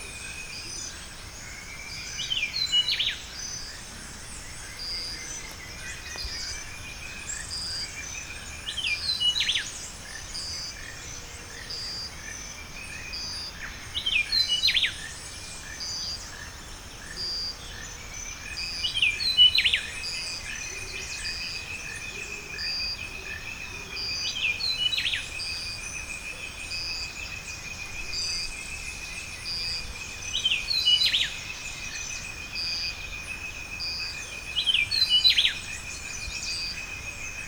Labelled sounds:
Rufous-breasted Wren (Pheugopedius rutilus)
- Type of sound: song